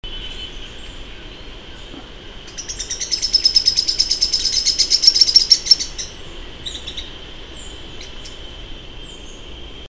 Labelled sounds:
Buff-fronted Foliage-gleaner (Dendroma rufa)
- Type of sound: song
- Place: Serra da Bocaina State Park. Parati-Cunha road, Brazil
- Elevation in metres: 750
- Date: 2003-01-02 06:42